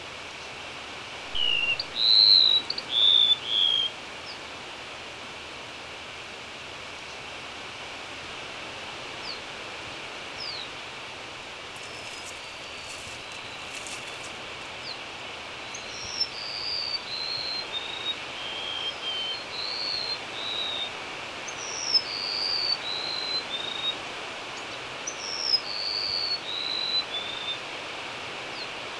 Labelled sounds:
Golden-bellied Gerygone (Gerygone sulphurea)
- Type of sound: song
- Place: Tambon Bang Tabun Ok, Amphoe Ban Laem, Chang Wat Phetchaburi, Thailand
- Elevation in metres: 0
- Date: 2014-03-18 07:30
- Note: Alarm song caused by my presence . In narrow strip of mangroves at seashore north of Pak Thale